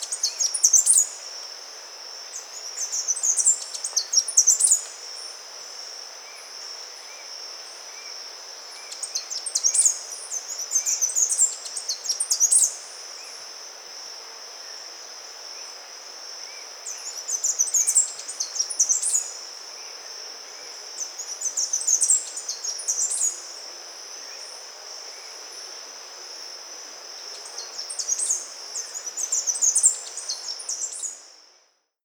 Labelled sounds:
White-lored Warbler (Myiothlypis conspicillata)
- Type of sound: song
- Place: Santa Marta, Magdalena, Colombia
- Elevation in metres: 1300
- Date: 2018-12-01 08:00